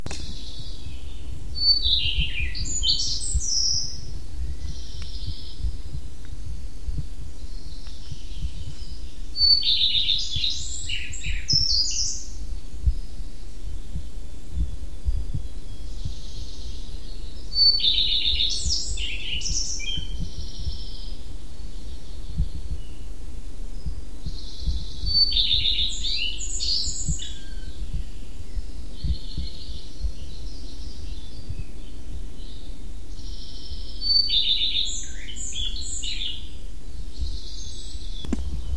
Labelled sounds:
Common Redstart (Phoenicurus phoenicurus)
- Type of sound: mimicry/imitation, song
- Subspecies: phoenicurus
- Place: Le Gros Fouteau, Fontainebleau, Seine-et-Marne, Île-de-France, France
- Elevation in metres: 150
- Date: 1985-05-18 06:00
- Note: Habitat : Unmanaged deciduous mature forest Recorded with Uher tape recorder Mimicry of Short-toed Treecreeper (0:11) and Black Woodpecker call (0:27). Publication : CHARRON, F., COMOLET-TIRMAN, J., DEROUSSEN, F., PINEAU, O. & ROCHE, J-C (1987).- Les imitations dans les chants d'oiseaux (cassette audio). L'Oiseau Musicien, St Martin de Castillon, Vaucluse